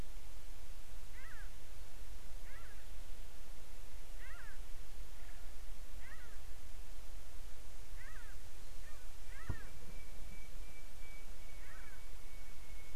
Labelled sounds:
Mediterranean Gull (Ichthyaetus melanocephalus)
- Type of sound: nocturnal flight call
- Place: Arrondissement d'Arles (near Arles), Bouches-du-Rhone, Provence-Alpes-Côte d'Azur, France
- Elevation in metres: 0
- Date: 2024-04-12 03:00